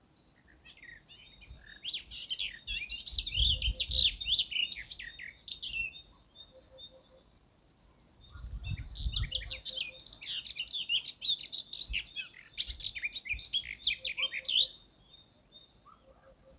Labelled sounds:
Garden Warbler (Sylvia borin)
- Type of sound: song
- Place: Villablino (near Oterico), León, Castilla y León, Spain
- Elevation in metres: 1000
- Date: 2022-05-09 12:00